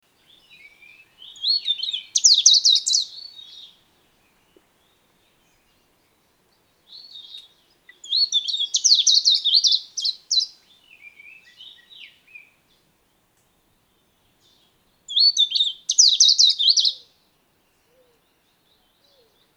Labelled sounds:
Small Lifou White-eye (Zosterops minutus)
- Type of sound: song
- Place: We antenna road, Lifou, France
- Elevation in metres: 70
- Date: 2015-12-21 17:15
- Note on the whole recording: natural vocalization; song from a bird perched high in dense forest on a rocky hill